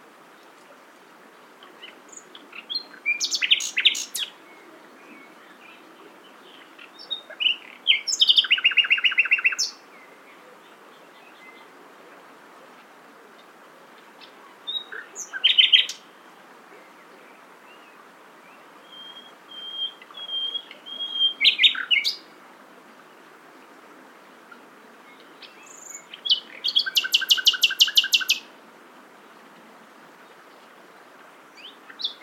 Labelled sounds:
Common Nightingale (Luscinia megarhynchos)
- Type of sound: song